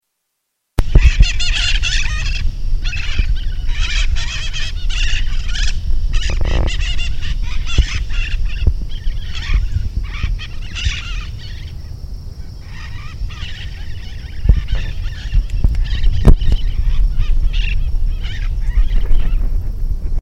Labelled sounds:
White-eyed Parakeet (Psittacara leucophthalmus)
- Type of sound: call, flight call
- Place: São José dos Campos, São Paulo, Brazil
- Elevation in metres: 550
- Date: 2009-04-09 08:30